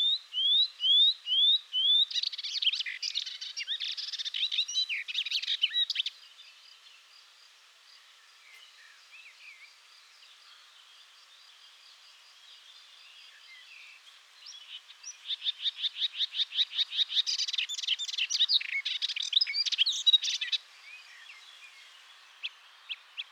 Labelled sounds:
Melodious Warbler (Hippolais polyglotta)
- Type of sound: song